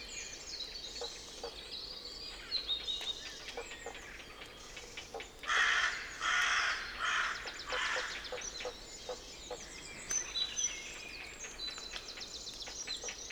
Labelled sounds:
Grey Heron (Ardea cinerea)